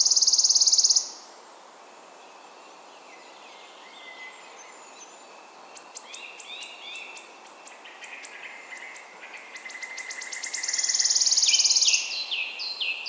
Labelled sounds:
Wood Warbler (Phylloscopus sibilatrix)
- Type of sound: song